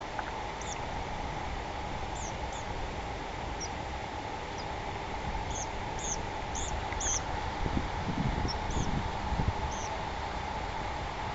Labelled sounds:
Tree Pipit (Anthus trivialis)
- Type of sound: flight call
- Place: Zvenigovsky District, Mari El Republic, Russian Federation
- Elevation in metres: 70
- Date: 2012-09-16 11:00